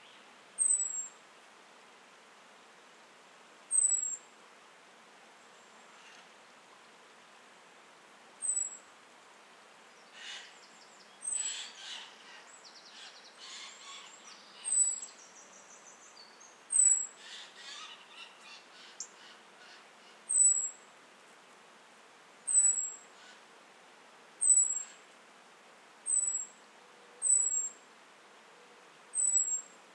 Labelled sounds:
European Robin (Erithacus rubecula)
- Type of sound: alarm call